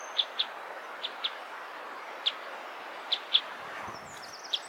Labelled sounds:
Red Crossbill (Loxia curvirostra)
- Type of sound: flight call
- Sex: male
- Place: Great Britain, Moray, Scotland, United Kingdom
- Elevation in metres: 160
- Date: 2020-03-15 08:00